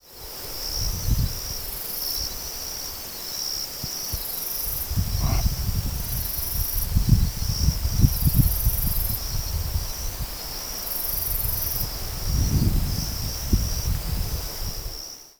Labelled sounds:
Pachysmopoda abbreviata
- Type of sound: calling song
- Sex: male
- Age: adult
- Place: Socotra, Adho Dimello, Yemen
- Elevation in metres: 900
- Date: 2010-10-31 18:44
- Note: RecRF10149